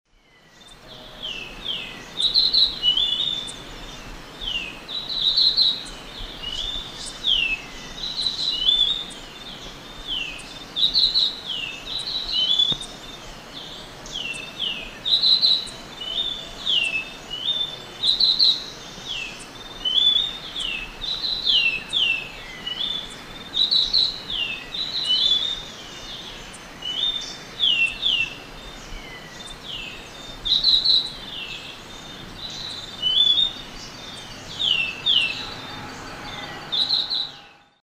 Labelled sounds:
Orange-bellied Euphonia (Euphonia xanthogaster)
- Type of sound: duet
- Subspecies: brevirostris
- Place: Napo: km 5 Narupa-Loreto road, Ecuador
- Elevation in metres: 1250